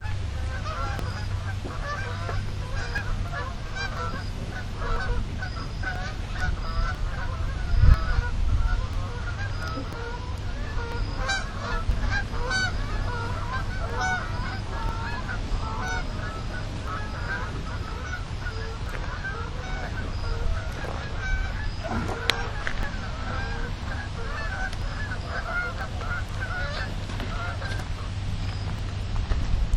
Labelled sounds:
Canada Goose (Branta canadensis)
- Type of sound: flight call
- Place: Croton Train Station, Croton, New York, United States
- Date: 2011-08-23 19:33
- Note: Flyover of small flock